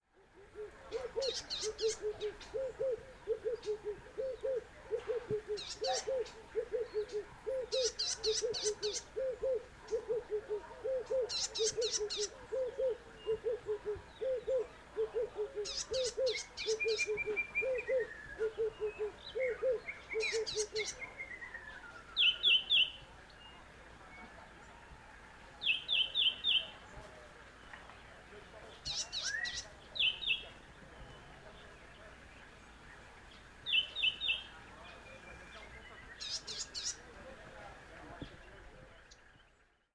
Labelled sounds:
Eastern Violet-backed Sunbird (Anthreptes orientalis)
- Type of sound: call
- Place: Karatu, Arusha Region, Tanzania
- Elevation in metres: 1300
- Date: 2019-02-13 07:00
- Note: Calling whilst foraging in low tree in medium shade. Also Red-eyed Dove and snatches of Spotted Morning-Thrush